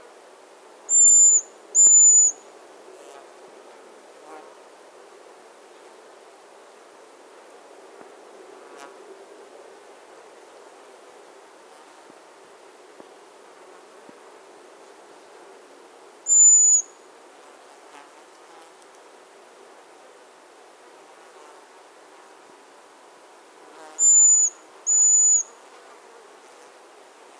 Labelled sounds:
Eurasian Pygmy Owl (Glaucidium passerinum)
- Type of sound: call
- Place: Habkern BE, Switzerland
- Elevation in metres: 1500
- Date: 2021-07-21 10:30